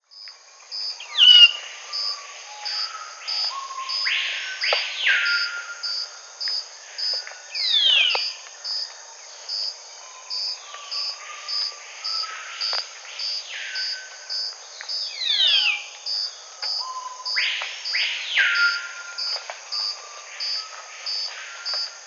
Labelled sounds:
Band-tailed Manakin (Pipra fasciicauda)
- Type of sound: song, song at lek
- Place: Madre de Dios, CICRA-Los Amigos Research Station, Peru
- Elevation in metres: 280
- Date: 2010-08-23